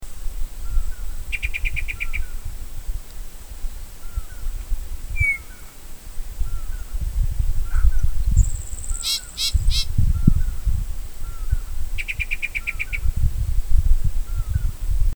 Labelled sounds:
Yellow-breasted Chat (Icteria virens)
- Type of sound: song
- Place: Northwest Slope (near Amidon), Slope County, North Dakota, United States
- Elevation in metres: 750
- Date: 2018-05-21 22:00